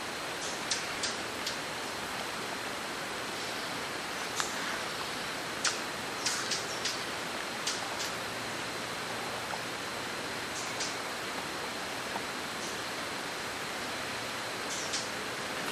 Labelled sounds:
Swallow-tailed Hummingbird (Eupetomena macroura)
- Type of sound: call
- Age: adult
- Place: Taquaral de Goiás, Taquaral de Goiás, Goiás, Brazil
- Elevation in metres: 750
- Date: 2022-05-27 8:07